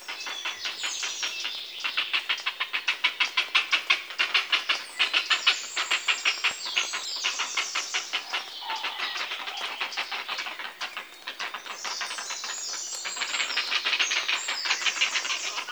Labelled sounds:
Grey Heron (Ardea cinerea)